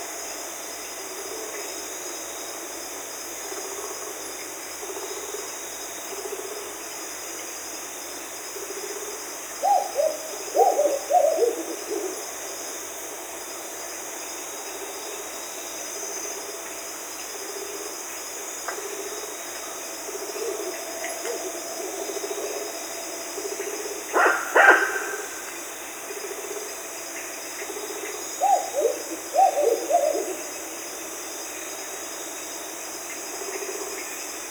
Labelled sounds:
African Wood Owl (Strix woodfordii)